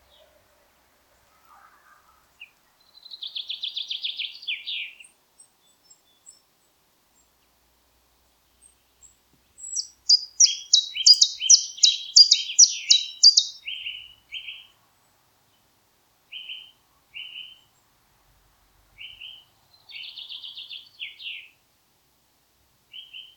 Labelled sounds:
Common Chiffchaff (Phylloscopus collybita)